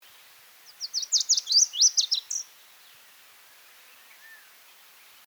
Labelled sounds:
Lazuli Bunting (Passerina amoena)
- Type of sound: song
- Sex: male
- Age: adult
- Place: Cibola National Wildlife Refuge (near Cibola), La Paz County, Arizona, United States
- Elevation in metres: 70
- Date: 2020-04-17 08:00
- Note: About 10m away in mix of mesquite and cottonwood